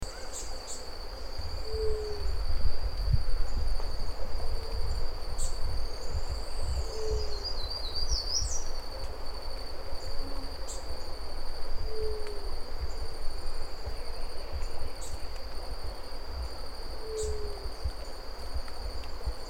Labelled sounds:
Grey-fronted Dove (Leptotila rufaxilla)
- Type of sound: song
- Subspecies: reichenbachii
- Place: Forestal Belga (Cruce Caballero), San Pedro, Misiones, Argentina
- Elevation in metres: 420
- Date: 2019-10-15 10:00
- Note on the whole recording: BLL526-03 "AVES ARGENTINAS/AOP Inventario Fauna"